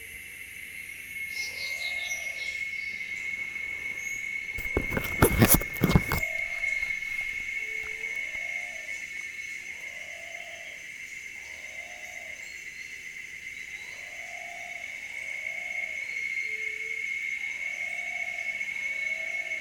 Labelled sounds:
Short-billed Pigeon (Patagioenas nigrirostris)